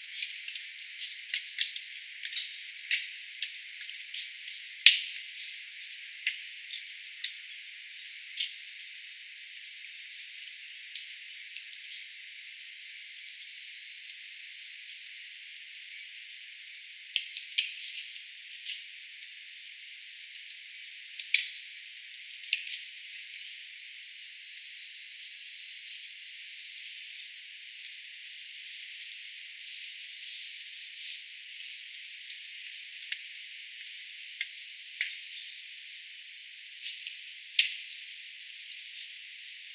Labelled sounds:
Red Crossbill (Loxia curvirostra)
- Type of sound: song